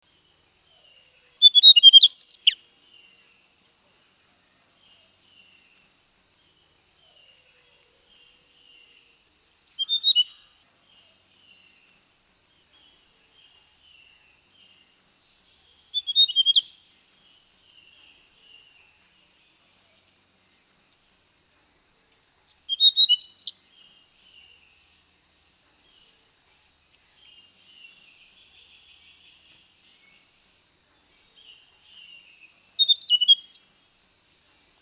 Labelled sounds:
Tickell's Blue Flycatcher (Cyornis tickelliae)
- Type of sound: song
- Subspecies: jerdoni
- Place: Kitulgala, Sri Lanka
- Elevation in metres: 80
- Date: 2014-03-26 09:40
- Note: natural vocalization; song from a bird sitting on a concrete wall in an area of secondary forest with sparse understory near a small settlement